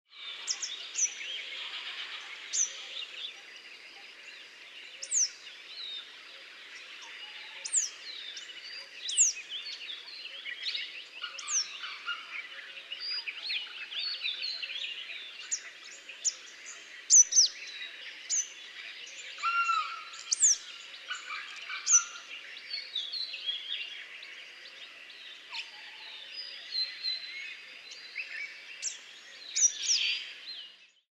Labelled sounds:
Purple-rumped Sunbird (Leptocoma zeylonica)
- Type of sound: call
- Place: Mysore-Ooty Rooad, The Nilgiris County, Tamil Nadu, India
- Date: 2017-04-19 6:30